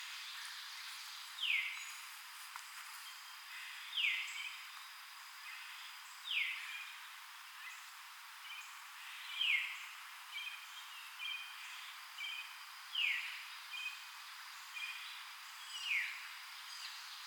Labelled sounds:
Veery (Catharus fuscescens)
- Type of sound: call
- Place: Hopewell Township, Mercer County, New Jersey, United States
- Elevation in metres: 40
- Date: 2022-05-27 08:30